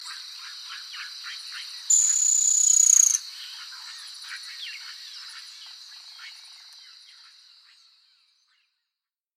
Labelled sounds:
White-barred Piculet (Picumnus cirratus)
- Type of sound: song
- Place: Reserva Ecológica de Guapi Açu (REGUA), RJ, Brazil
- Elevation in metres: 30
- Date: 2015-09-15 10:00